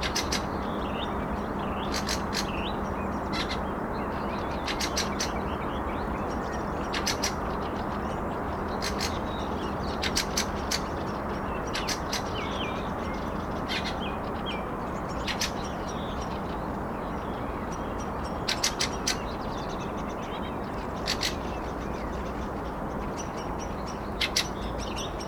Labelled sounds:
Fieldfare (Turdus pilaris)